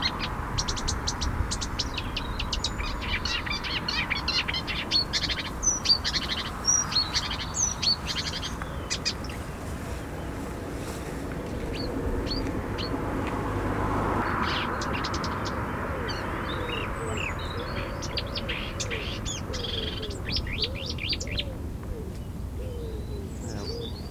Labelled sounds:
Marsh Warbler (Acrocephalus palustris)
- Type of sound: song